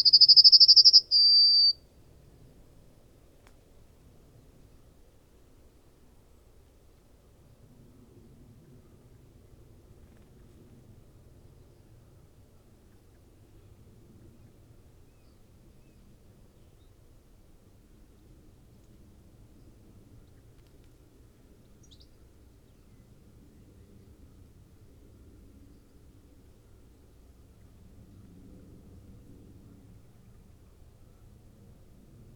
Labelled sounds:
Yellowhammer (Emberiza citrinella)
- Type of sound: song